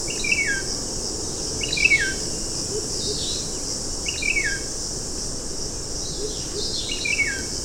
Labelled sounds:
White-bellied Wren (Uropsila leucogastra)
- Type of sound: song
- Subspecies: restricta
- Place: Bahia Principe Tulum, Quintana Roo, Mexico
- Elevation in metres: 10
- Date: 2018-06-26 08:30